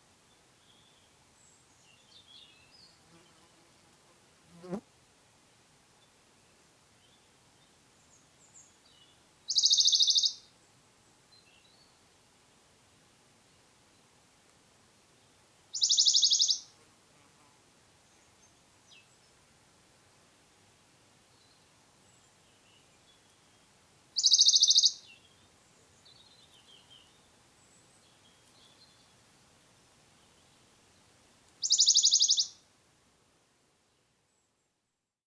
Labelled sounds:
Western Bonelli's Warbler (Phylloscopus bonelli)
- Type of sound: song